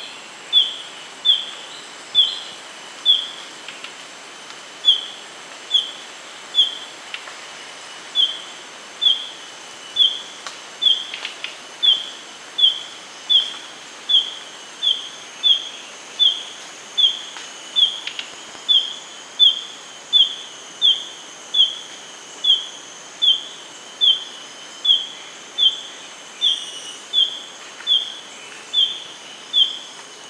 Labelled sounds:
Green-backed Flycatcher (Ficedula elisae)
- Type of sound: call